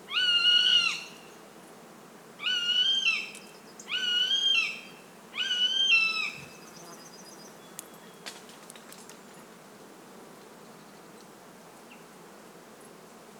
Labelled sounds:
Common Buzzard (Buteo buteo)
- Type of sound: begging call